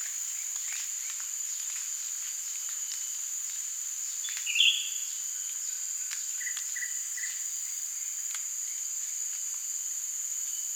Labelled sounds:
Blue-winged Leafbird (Chloropsis moluccensis)
- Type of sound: song